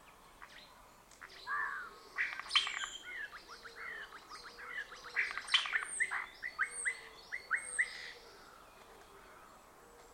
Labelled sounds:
Common Starling (Sturnus vulgaris)
- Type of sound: song